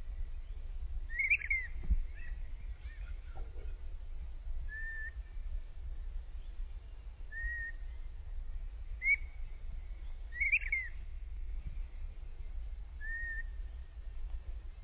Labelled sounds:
Swainson's Flycatcher (Myiarchus swainsoni)
- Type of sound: song